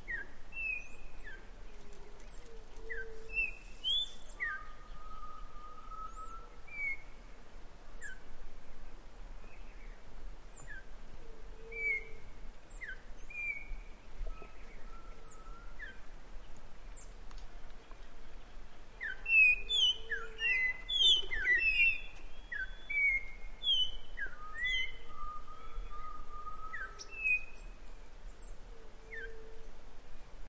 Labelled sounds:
Orange-backed Troupial (Icterus croconotus)
- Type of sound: song